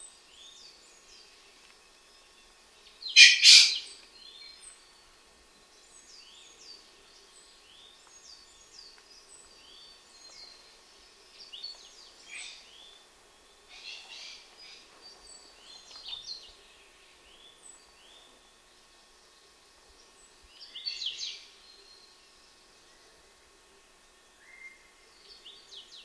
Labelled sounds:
Golden Pheasant (Chrysolophus pictus)
- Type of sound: call
- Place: Foping Nature Reserve, Qinling Mountains, Shaanxi, China
- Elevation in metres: 1600
- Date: 2015-05-27 09:00